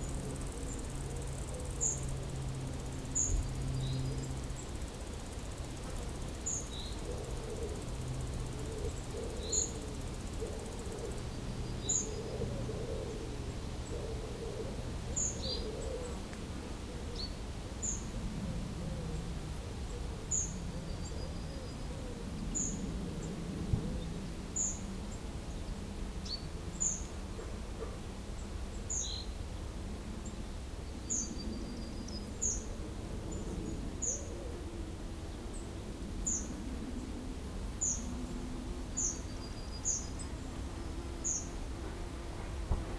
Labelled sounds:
Spotted Flycatcher (Muscicapa striata)
- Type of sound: begging call